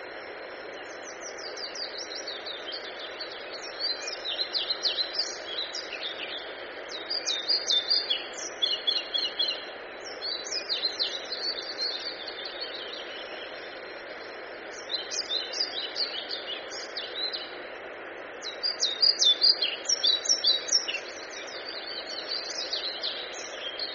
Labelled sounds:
European Pied Flycatcher (Ficedula hypoleuca)
- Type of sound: song